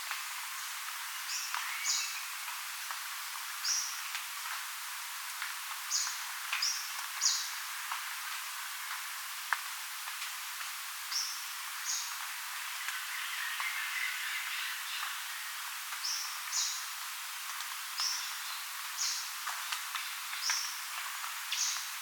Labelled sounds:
White-tailed Crested Flycatcher (Elminia albonotata)
- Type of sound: call